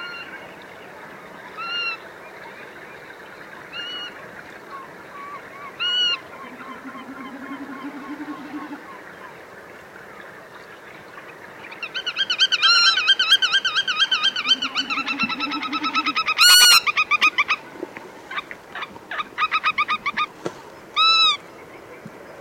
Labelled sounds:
Black-tailed Godwit (Limosa limosa)